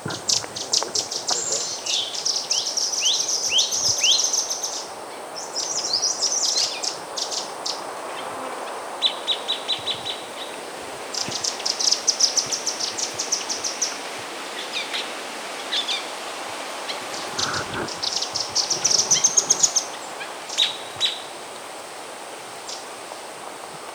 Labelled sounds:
Velvet-fronted Nuthatch (Sitta frontalis)
- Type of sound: call
- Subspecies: frontalis
- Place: Ban Luang, Chom Thong District, Chiang Mai, Thailand
- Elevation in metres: 1400
- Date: 2024-02-28 15:30